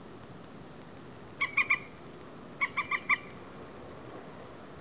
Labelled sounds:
Common Moorhen (Gallinula chloropus)
- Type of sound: nocturnal flight call
- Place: Hachmühlen, Niedersachsen, Germany
- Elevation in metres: 110
- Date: 2021-03-21 00:58